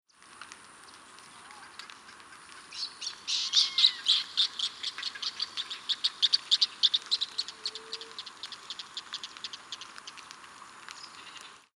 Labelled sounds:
Northern Jacana (Jacana spinosa)
- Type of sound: call
- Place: Carara NP area, Puntarenas, Costa Rica
- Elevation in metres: 10
- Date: 2010-03-22 15:20
- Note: (Background: White-tipped Dove, Great Kiskadee)